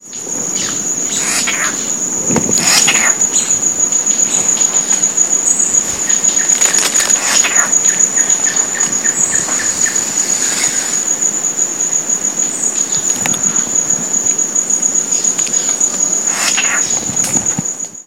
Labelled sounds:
Squirrel Cuckoo (Piaya cayana)
- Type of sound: call
- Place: Fazenda Country, Canavieiras, Bahia state, Brazil
- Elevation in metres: 50
- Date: 2013-10-11 09:00
- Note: A couple in the area. one bird call. Manacus manacus in the background